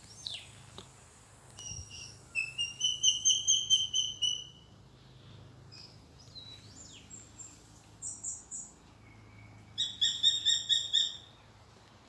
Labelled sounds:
Spangled Drongo (Dicrurus bracteatus)
- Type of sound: song
- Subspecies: bracteatus
- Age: adult
- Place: Aspley, Brisbane City, Queensland, Australia
- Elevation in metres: 30
- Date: 2021-03-28 10:06
- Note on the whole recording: some of the vocalisations are similar to Sacred Kingfisher